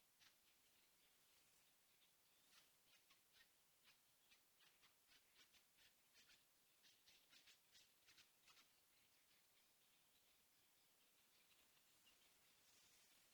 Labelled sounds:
Eurasian Reed Warbler (Acrocephalus scirpaceus)
- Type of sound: song